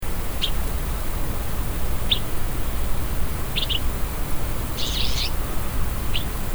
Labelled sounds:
Bewick's Wren (Thryomanes bewickii)
- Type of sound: call
- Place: UBC campus, north shore, Vancouver, BC, Canada
- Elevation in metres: 50
- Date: 2009-07-27 5:45